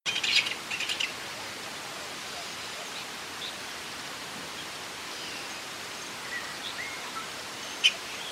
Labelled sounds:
White-rumped Vulture (Gyps bengalensis)
- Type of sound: call
- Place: Boeng Toal Vulture Restaurant, Cambodia
- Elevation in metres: 110
- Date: 2023-12-19 08:30
- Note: Recorded with my Canon R7X and video converted to MP3. High Pass Filter applied with Audacity 2 White-rumped Vultures arguing on the field